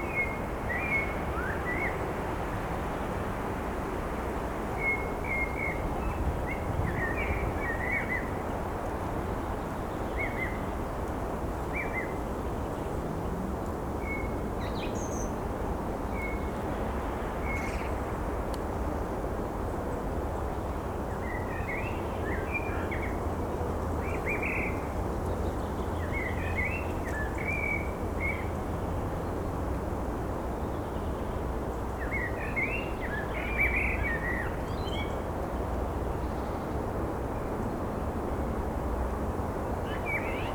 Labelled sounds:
Song Thrush (Turdus philomelos)
- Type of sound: song